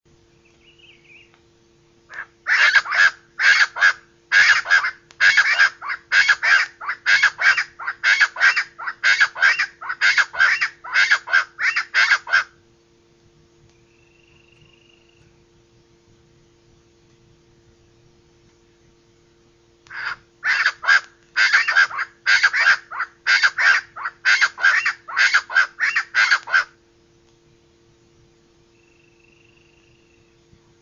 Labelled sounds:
Buff-browed Chachalaca (Ortalis superciliaris)
- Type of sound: song
- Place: Cajueiro da Praia, State of Piauí, Brazil
- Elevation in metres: 11
- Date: 2007-03-01 09:20